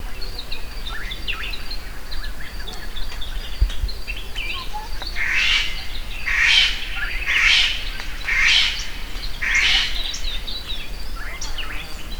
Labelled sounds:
Grey-striped Spurfowl (Pternistis griseostriatus)
- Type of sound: song
- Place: Kumbira - Conda area (ANGOLA BIRDING ROUTE), Angola
- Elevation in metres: 900
- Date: 2021-08-28 08:00